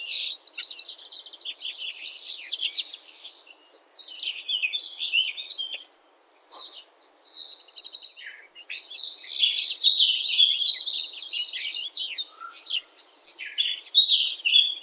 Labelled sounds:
Black Redstart (Phoenicurus ochruros)
- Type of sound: song